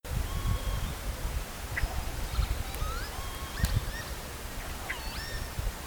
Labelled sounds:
Northern Lapwing (Vanellus vanellus)
- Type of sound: call, flight call
- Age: adult
- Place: Gütersloh (near Steinhagen), Detmold, North Rhine-Westphalia, Germany
- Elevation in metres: 90
- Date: 2021-03-14 15:55
- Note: Audiomoth v1.1.0 Amplified +10db